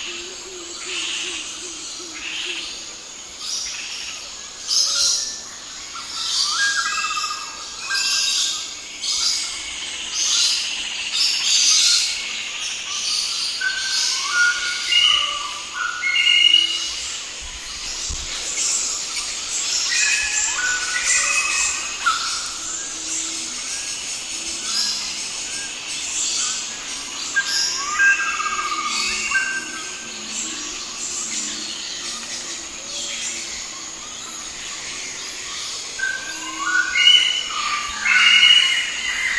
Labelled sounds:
Dusky Megapode (Megapodius freycinet)
- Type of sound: song